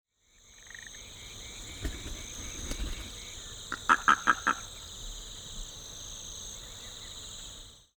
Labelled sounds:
White-faced Heron (Egretta novaehollandiae)
- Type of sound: call
- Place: Guyra, Armidale Regional Council, New South Wales, Australia
- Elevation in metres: 1300
- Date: 2022-02-18 18:00